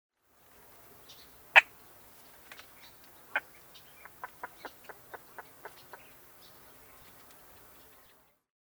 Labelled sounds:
Least Bittern (Ixobrychus exilis)
- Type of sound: call
- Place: Otay Lakes, San Diego Co., California, United States
- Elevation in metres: 140
- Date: 2020-08-30 07:48